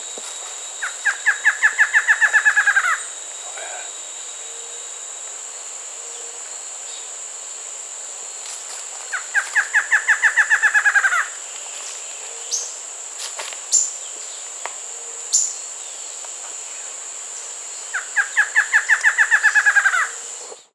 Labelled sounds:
Bar-crested Antshrike (Thamnophilus multistriatus)
- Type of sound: song
- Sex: male
- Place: Quinchia, Departamento de Risaralda, Colombia
- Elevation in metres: 1500
- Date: 2020-01-25 07:30